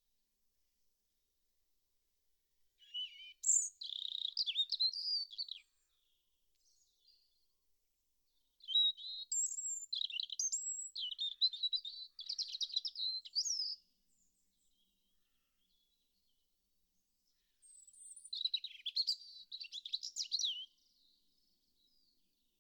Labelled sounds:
European Robin (Erithacus rubecula)
- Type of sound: song